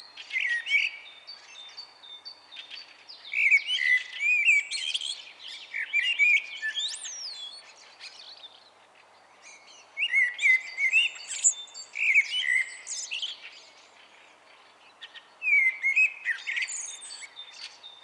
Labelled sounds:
Common Blackbird (Turdus merula)
- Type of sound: song